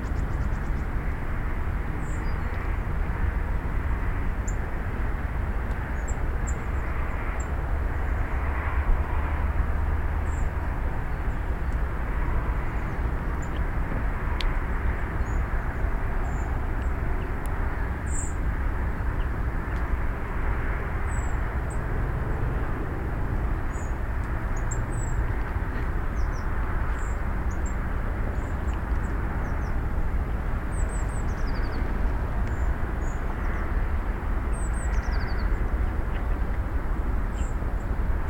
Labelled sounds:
Common Firecrest (Regulus ignicapilla)
- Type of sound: call